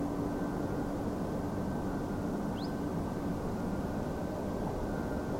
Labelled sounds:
Common Chiffchaff (Phylloscopus collybita)
- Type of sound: nocturnal flight call
- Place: Mouroux, Seine-et-Marne, Île-de-France, France
- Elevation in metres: 140
- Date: 2023-04-04 02:00